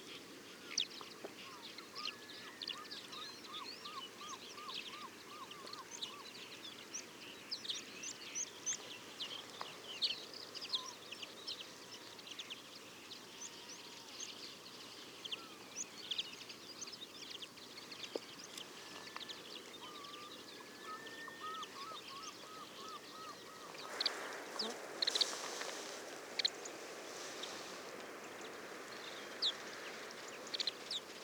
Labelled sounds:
Lapland Longspur (Calcarius lapponicus)